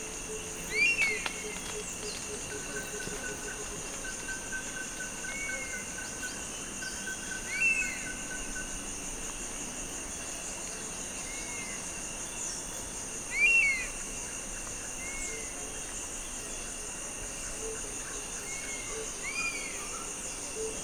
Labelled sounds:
European Honey Buzzard (Pernis apivorus)
- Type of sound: call
- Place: Atewa Forest, Ghana
- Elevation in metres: 800
- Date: 2018-02-15 10:30